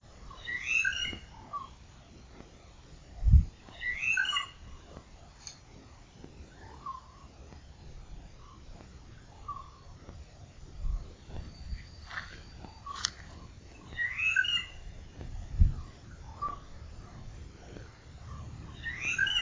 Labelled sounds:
Rufous Treepie (Dendrocitta vagabunda)
- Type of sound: call
- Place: GKVK Botanical Gardens, Bengaluru, Bangalore Urban, Karnataka, India
- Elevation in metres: 950
- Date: 2015-03-04 13:00
- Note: Two calls from two different individuals can be heard. Used noise reduction